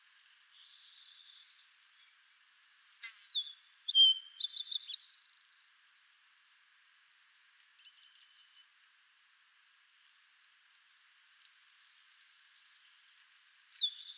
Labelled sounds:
Green-tailed Towhee (Pipilo chlorurus)
- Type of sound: song